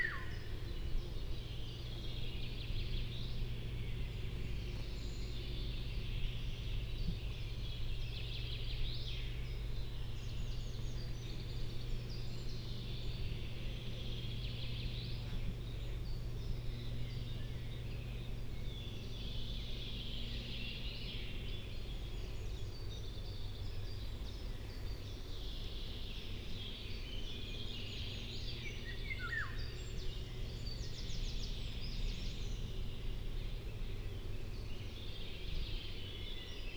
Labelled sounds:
Eurasian Golden Oriole (Oriolus oriolus)
- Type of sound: song